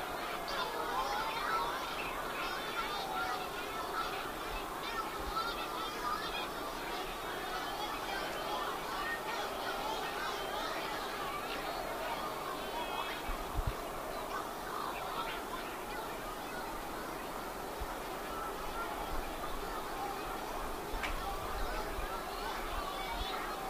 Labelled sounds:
Scopoli's Shearwater (Calonectris diomedea)
- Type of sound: song